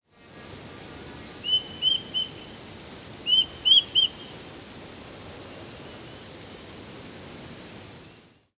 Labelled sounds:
Gabar Goshawk (Micronisus gabar)
- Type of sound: call
- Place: Manyeleti Game Reserve, South Africa
- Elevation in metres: 360
- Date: 2023-08-31 17:30